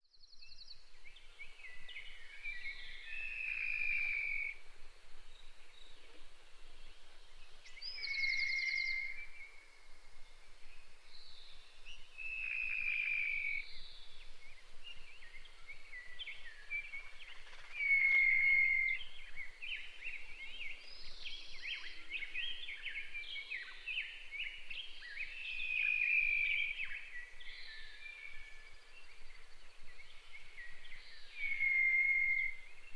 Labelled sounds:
Montezuma Quail (Cyrtonyx montezumae)
- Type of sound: song
- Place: Cave Creek, Chiricahua Mountains, Cochise County, Arizona, United States
- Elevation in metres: 1570
- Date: 2008-07-11 08:21